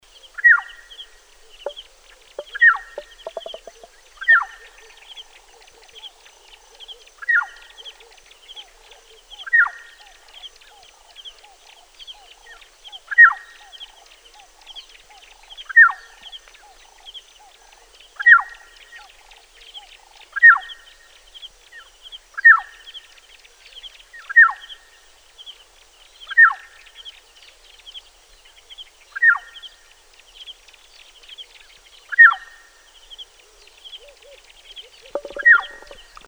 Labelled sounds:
Black-headed Oriole (Oriolus larvatus)
- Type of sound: song
- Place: Negele, Borena, Oromia, Ethiopia
- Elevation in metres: 1500
- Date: 2011-11-10 06:29